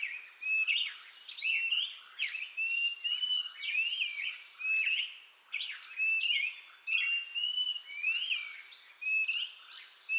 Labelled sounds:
Greater Pewee (Contopus pertinax)
- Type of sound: dawn song